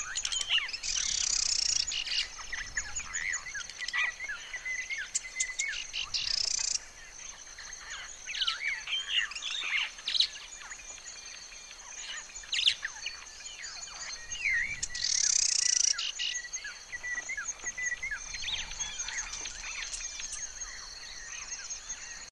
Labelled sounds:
Buff-bellied Warbler (Phyllolais pulchella)
- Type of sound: call
- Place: Lake Mburo National Park, Uganda
- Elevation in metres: 1255
- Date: 2015-09-10 17:50